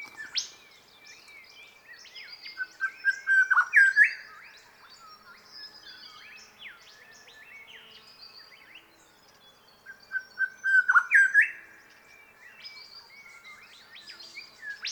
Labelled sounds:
Grey Shrikethrush (Colluricincla harmonica)
- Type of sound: call